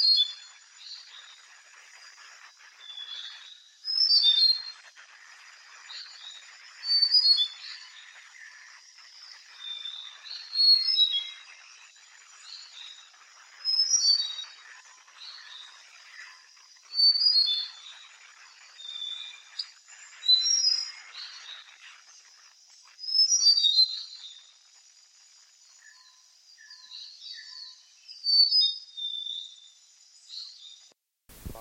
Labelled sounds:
Bornean Blue Flycatcher (Cyornis superbus)
- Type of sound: song